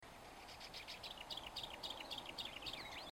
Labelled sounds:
Brown-headed Honeyeater (Melithreptus brevirostris)
- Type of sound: call
- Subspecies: pallidiceps
- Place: Kamarooka State Park, Victoria, Australia
- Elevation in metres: 190
- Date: 2014-11-13 07:00
- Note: This call was recorded in the early morning next to a dam. Yellow-tufted, Tawny-crowned, White-fronted, Brown-headed, White-eared and Purple-gaped Honeyeaters were all coming in to drink. It was originally uploaded as a mystery recording but was subsequently identified as a Brown-headed Honeyeater